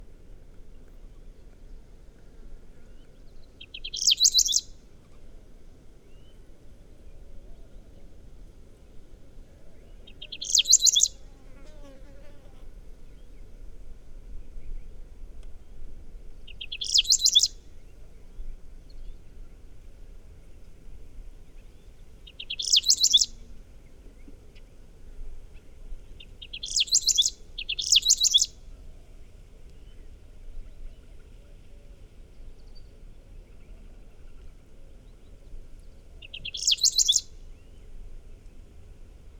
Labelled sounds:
Cinnamon-breasted Bunting (Emberiza tahapisi)
- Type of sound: song
- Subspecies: arabica
- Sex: male
- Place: Ayn Hamran, Dhofar Governorate, Oman
- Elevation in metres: 110
- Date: 2018-11-18 15:00